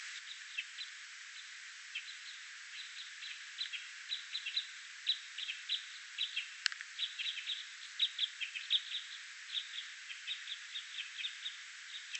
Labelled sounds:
Red Crossbill (Loxia curvirostra)
- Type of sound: flight call
- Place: Siebentischwald, Augsburg, Bavarian Swabia, Bavaria(katta 1), Germany
- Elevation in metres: 500
- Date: 2016-02-10 08:00